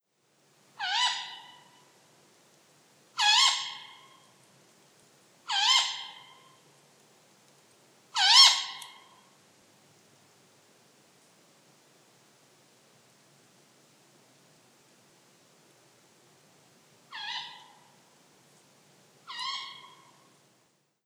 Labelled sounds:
Boreal Owl (Aegolius funereus)
- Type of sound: call
- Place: Innertavle östra, Umeå Municipality, Västerbottens län, Sweden
- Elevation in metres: 20
- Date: 2022-09-11 01:00